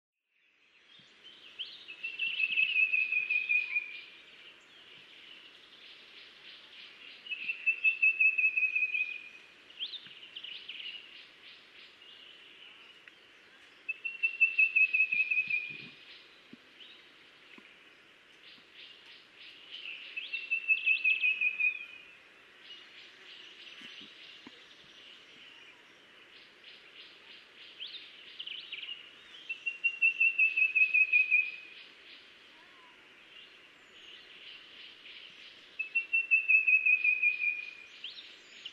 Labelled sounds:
Olive Bushshrike (Chlorophoneus olivaceus)
- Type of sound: song
- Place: Xumeni Forest, Kwazulu-Natal, South Africa
- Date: 2014-10-29 09:00